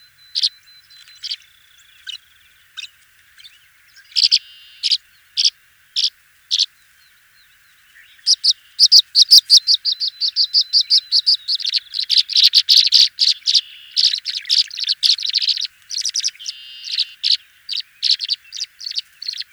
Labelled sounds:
Tree Swallow (Tachycineta bicolor)
- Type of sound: song